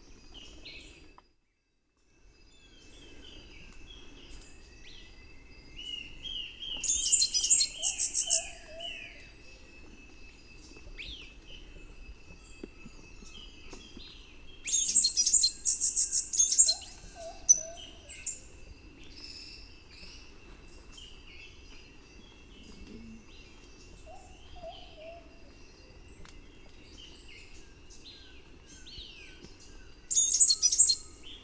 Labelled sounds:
Sooty Grassquit (Asemospiza fuliginosa)
- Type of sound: song